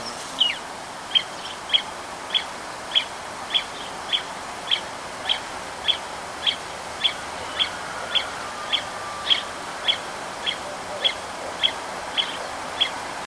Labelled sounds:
Lesser Honeyguide (Indicator minor)
- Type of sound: call
- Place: Graaff-Reinet (near Adendorp), Western District, Eastern Cape, South Africa
- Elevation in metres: 700
- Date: 2018-10-25 08:30